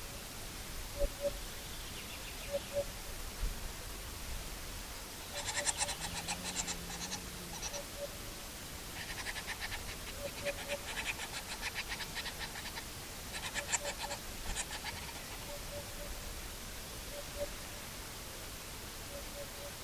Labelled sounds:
Middle Spotted Woodpecker (Dendrocoptes medius)
- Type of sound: begging call